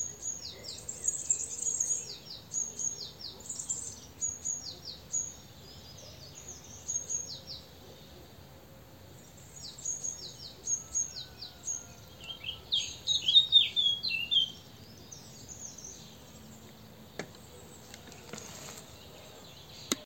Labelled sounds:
Great Tit (Parus major)
- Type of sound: song